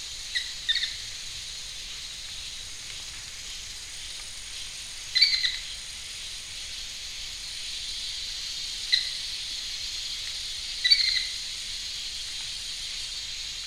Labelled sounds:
White-bellied Tody-Tyrant (Hemitriccus griseipectus)
- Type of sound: song